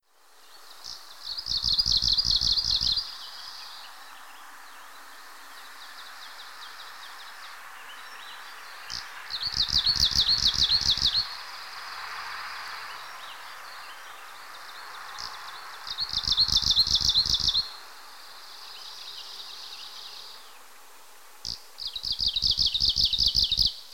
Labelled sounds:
Kamchatka Leaf Warbler (Phylloscopus examinandus)
- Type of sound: call, song
- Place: Petropavlovsk-Kamchatskiy, gorod Petropavlovsk-Kamchatskiy, Kamchatskiy kray, Russian Federation
- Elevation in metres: 10
- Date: 2009-07-05 09:00